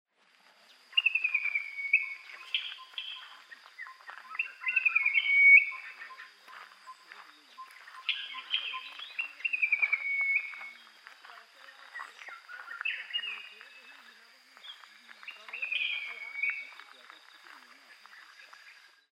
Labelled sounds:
Bocage's Bushshrike (Chlorophoneus bocagei)
- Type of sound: song
- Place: The Neck, Bwindi NP, Kinkiizi, Kanungu, Western Region, Uganda
- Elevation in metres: 1500
- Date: 2015-02-28 15:45